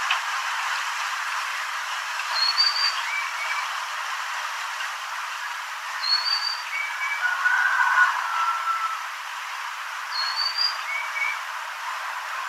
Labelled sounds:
African Grey Flycatcher (Melaenornis microrhynchus)
- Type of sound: song